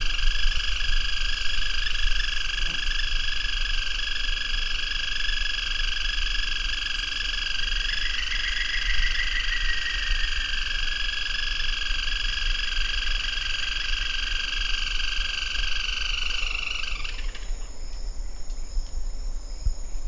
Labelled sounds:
Plain-brown Woodcreeper (Dendrocincla fuliginosa)
- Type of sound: alarm call
- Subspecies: fuliginosa
- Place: Route de Guatemala (Kourou), French Guiana
- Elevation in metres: 10
- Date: 2013-08-25 07:00
- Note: Long excited call. Secondary growth near the coast